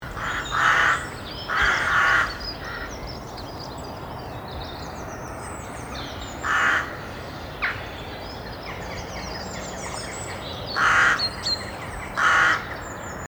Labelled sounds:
Rook (Corvus frugilegus)
- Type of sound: call
- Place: Saint John's Chapel, County Durham, England, United Kingdom
- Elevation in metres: 300
- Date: 2022-03-02 08:00